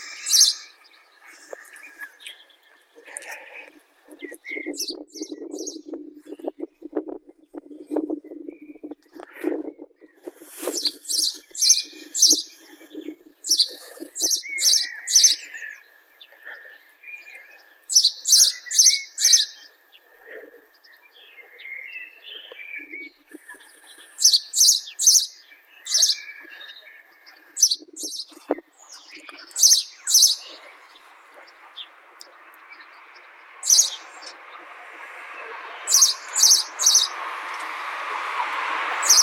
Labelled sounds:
House Sparrow (Passer domesticus)
- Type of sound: call